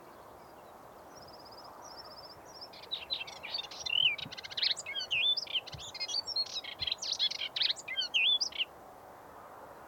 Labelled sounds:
Melodious Warbler (Hippolais polyglotta)
- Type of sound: song
- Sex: male
- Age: adult
- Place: Pérouges, Ain, Auvergne-Rhône-Alpes, France
- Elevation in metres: 220
- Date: 2021-05-08 08:00